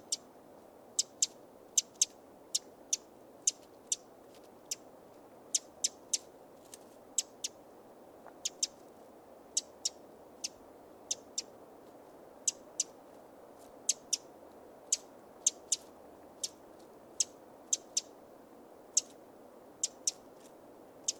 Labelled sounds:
Pacific Wren (Troglodytes pacificus)
- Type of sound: call